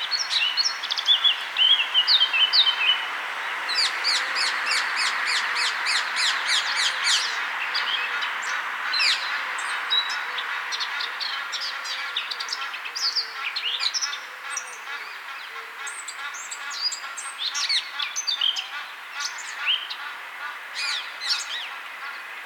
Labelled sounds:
Rose-ringed Parakeet (Psittacula krameri)